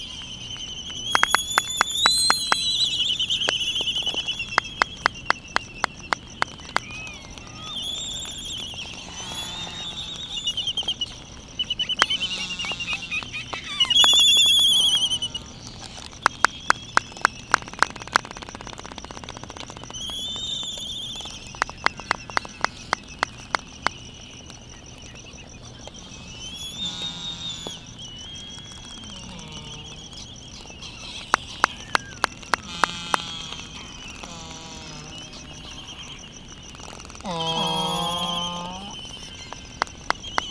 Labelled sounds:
Laysan Albatross (Phoebastria immutabilis)